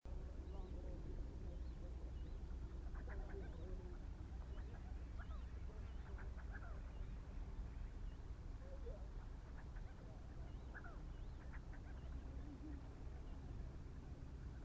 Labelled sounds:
Spotted Sandgrouse (Pterocles senegallus)
- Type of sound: call
- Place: Tata, Souss Massa, Morocco
- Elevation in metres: 500
- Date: 2016-04-24 08:20
- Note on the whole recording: Long recording of drinking location. Mainly Spotted Sandgrouse but also Crowned Sandgrouse. Total of 404 Spotted Counted and around 200 Crowned